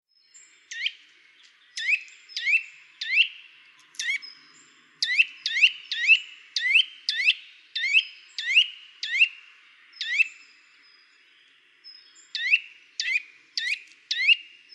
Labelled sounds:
Eurasian Nuthatch (Sitta europaea)
- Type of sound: call
- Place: Waharday, Luxembourg, Belgium
- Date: 2007-03-17 18:30